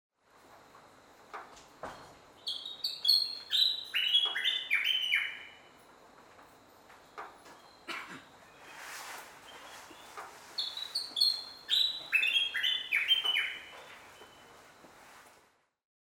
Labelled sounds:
Willie Wagtail (Rhipidura leucophrys)
- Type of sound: song
- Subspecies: melaleuca
- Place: Tabubil, Western Province, Papua New Guinea
- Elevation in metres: 570
- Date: 2013-02-08 05:30